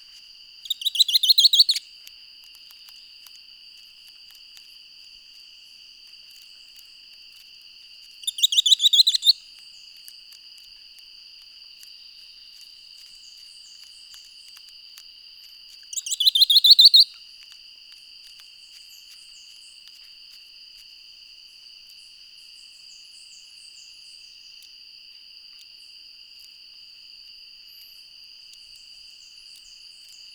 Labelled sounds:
Wedge-billed Woodcreeper (Glyphorynchus spirurus)
- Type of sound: song